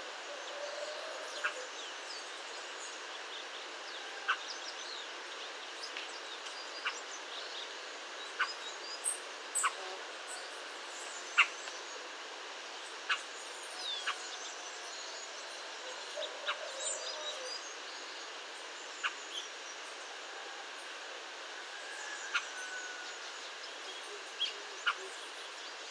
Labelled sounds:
Blue Mockingbird (Melanotis caerulescens)
- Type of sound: call